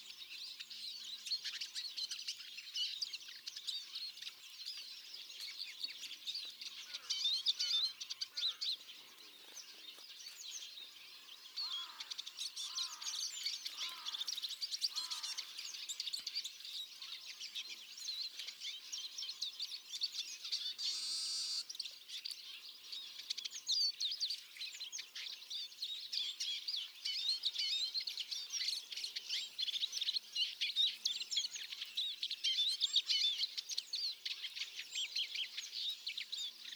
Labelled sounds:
Eurasian Siskin (Spinus spinus)
- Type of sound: song